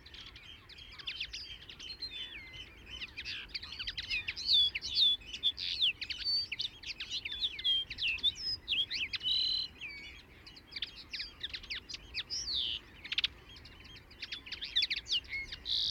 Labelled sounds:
Common Linnet (Linaria cannabina)